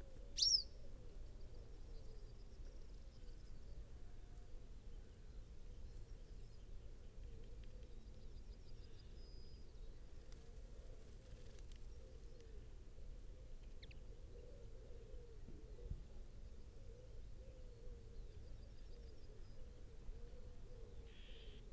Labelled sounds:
Western Yellow Wagtail (Motacilla flava)
- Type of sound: call